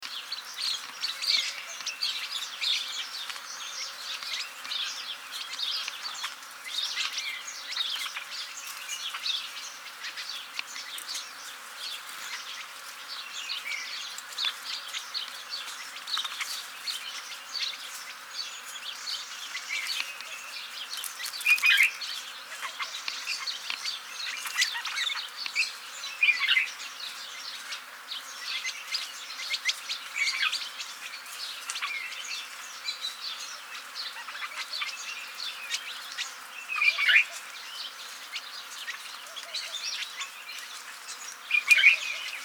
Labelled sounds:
Orange River White-eye (Zosterops pallidus)
- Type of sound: call
- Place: Onseepkans, Northern Cape, South Africa
- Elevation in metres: 380
- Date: 2019-10-26 08:55